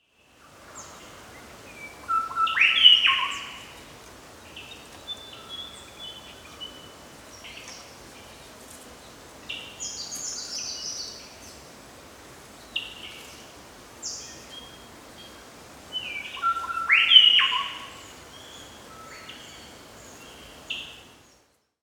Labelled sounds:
Rufous Shrikethrush (Colluricincla rufogaster)
- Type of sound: song
- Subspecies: griseata
- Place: Twin Bridges (near Rossville), Cook Shire, Queensland, Australia
- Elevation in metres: 200
- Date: 2018-09-05 10:00